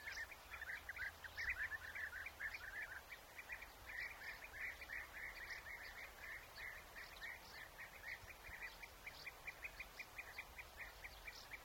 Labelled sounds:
European Bee-eater (Merops apiaster)